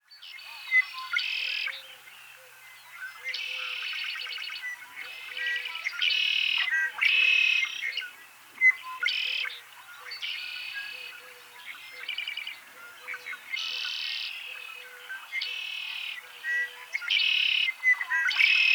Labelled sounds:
Red-winged Blackbird (Agelaius phoeniceus)
- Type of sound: call, song
- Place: CR 42.5, Weld County, Colorado, United States
- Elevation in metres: 1400
- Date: 2017-04-01 10:16
- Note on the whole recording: Cattail and grassy marsh along S platte River